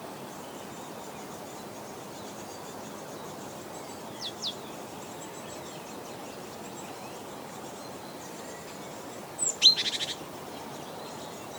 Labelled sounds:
Great Tit (Parus major)
- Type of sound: begging call, call
- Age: juvenile
- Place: Bobingen / Schwettinger -in Bayern, Germany
- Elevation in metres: 500
- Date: 2019-05-16 08:30
- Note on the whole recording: in the edge of a little heath...in dense bushes and trees - mixed forest and farm fields are 200 m away. -- sound was trapped . ..for 1:45:00 hours, between 07:30 to 09:15 h MEZ. -weather was fine with low wind. Place: (( KUSApoleSum1TRIrePilariIN-nr12Aheath34-02 )) ....(( SANKTU-Hege!! )) recorded with old brave ' Tascam DR 08 ' ...fastened 1 m above ground